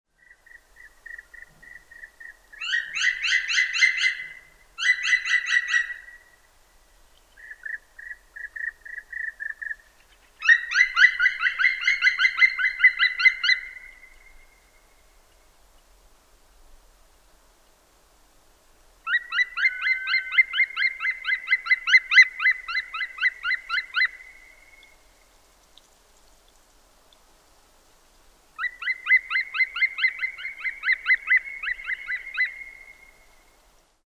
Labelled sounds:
Black Woodpecker (Dryocopus martius)
- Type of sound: alarm call, flight call
- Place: Gmina Leoncin, Nowy Dwór Mazowiecki County, Masovian Voivodeship, Poland
- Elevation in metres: 70
- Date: 2016-02-26 15:00